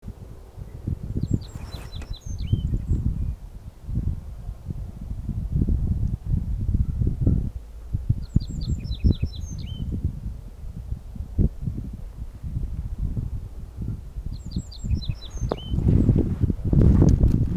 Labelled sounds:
Little Bunting (Emberiza pusilla)
- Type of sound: song
- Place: Purovsky District, Yamalo-Nenets Autonomous Okrug, Russian Federation
- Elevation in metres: 120
- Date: 2018-06-09 19:30